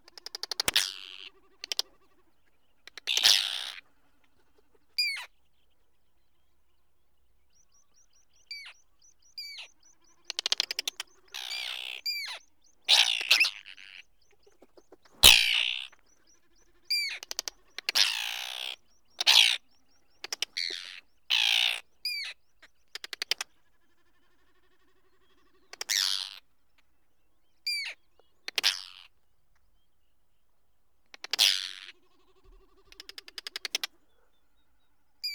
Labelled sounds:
Arctic Tern (Sterna paradisaea)